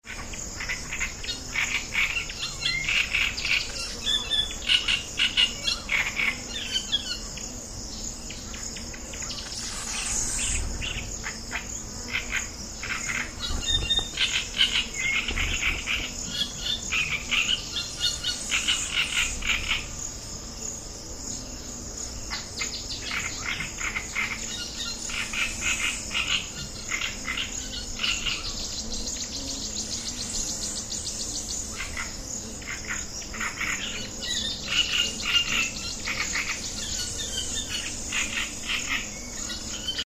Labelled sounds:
Great Reed Warbler (Acrocephalus arundinaceus)
- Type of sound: song
- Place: South Luangwa National Park Home, Zambia
- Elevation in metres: 520
- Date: 2007-12-16 08:45
- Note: The bird has just arrived in Zambia on migration